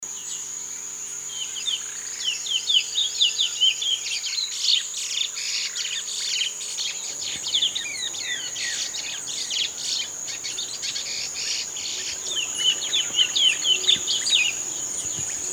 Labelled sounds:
Chestnut-bellied Seed Finch (Sporophila angolensis)
- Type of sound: song
- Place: Estrada Perdida, Parque Nacional do Viruá, Caracaraí, Roraima, Brazil
- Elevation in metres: 50
- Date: 2011-01-17 07:00